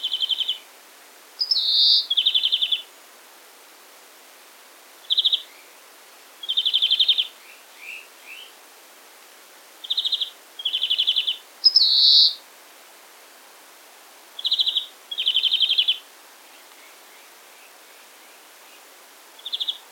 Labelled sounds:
European Greenfinch (Chloris chloris)
- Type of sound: song